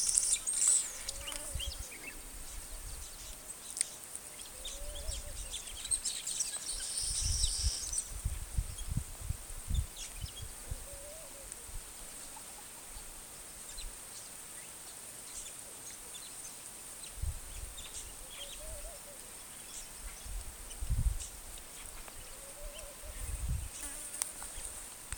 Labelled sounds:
Village Weaver (Ploceus cucullatus)
- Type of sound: call